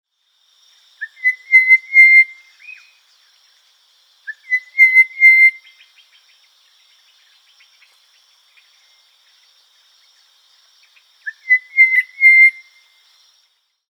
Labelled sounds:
Orange-breasted Bushshrike (Chlorophoneus sulfureopectus)
- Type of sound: song
- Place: Kasanka National Park, Zambia
- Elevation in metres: 1200
- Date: 2020-05-09